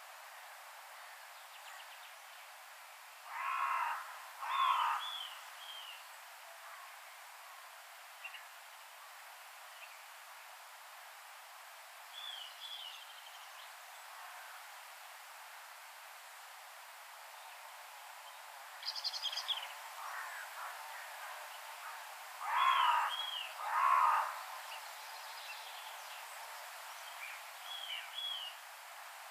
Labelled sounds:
Carrion Crow (Corvus corone)
- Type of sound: call